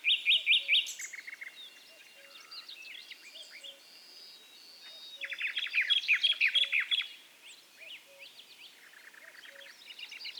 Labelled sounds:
Common Nightingale (Luscinia megarhynchos)
- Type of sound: song